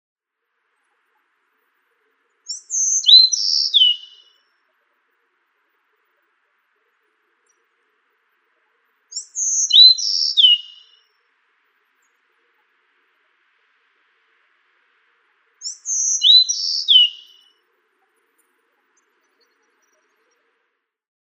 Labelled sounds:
Bewick's Wren (Thryomanes bewickii)
- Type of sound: song
- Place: Laguna Meadows Trail, Big Bend National Park, Brewster Co., Texas, United States
- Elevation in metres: 2000
- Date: 2011-06-22 13:49